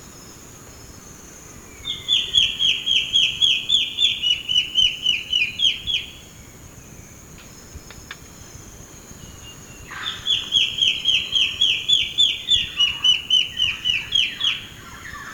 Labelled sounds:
Stub-tailed Antbird (Sipia berlepschi)
- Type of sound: duet